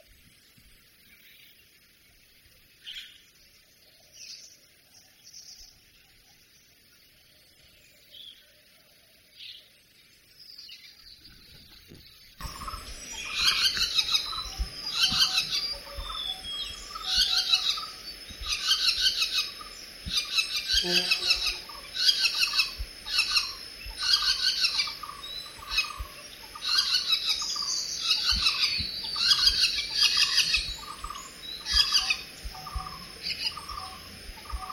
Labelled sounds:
Greater Yellownape (Chrysophlegma flavinucha)
- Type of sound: call